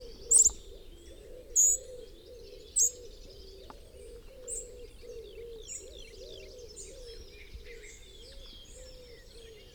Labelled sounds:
Spotted Flycatcher (Muscicapa striata)
- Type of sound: call, song
- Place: Ryedale District (near West Lutton), North Yorkshire, England, United Kingdom
- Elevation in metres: 100
- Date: 2016-06-21 06:03
- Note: Spotted flycatcher call/song ... not filtered ... parabolic